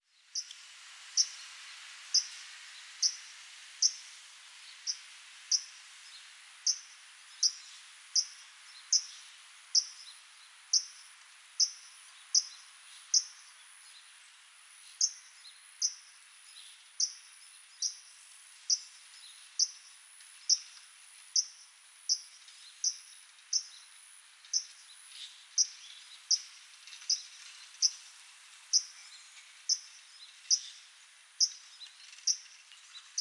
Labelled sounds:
Arctic Warbler (Phylloscopus borealis)
- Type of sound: call
- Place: Bukit Batok (near Singapore), Singapore
- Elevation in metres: 20
- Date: 2022-11-26 12:00